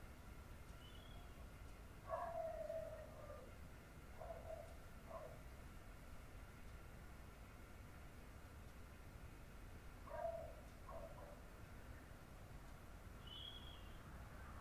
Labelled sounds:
Water Rail (Rallus aquaticus)
- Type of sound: nocturnal flight call
- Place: Leno, Provincia di Brescia, Lombardia, Italy
- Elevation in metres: 70
- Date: 2021-03-12 02:00